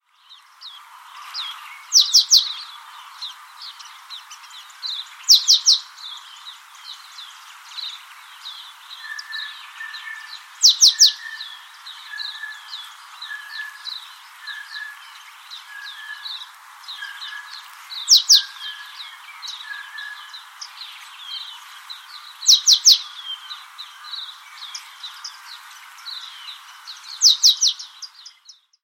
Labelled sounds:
African Pied Wagtail (Motacilla aguimp)
- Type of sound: call
- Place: Port Alfred, Eastern Cape, South Africa
- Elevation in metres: 0
- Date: 2016-08-23 08:07